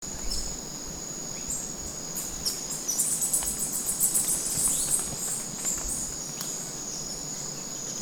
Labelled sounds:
Opal-rumped Tanager (Tangara velia)
- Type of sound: call
- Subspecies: cyanomelas
- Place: Taquara - Belmonte, Bahia, Brazil
- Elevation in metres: 220
- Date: 2014-05-29 06:30
- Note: FCF01030 - Fonoteca Casa da Floresta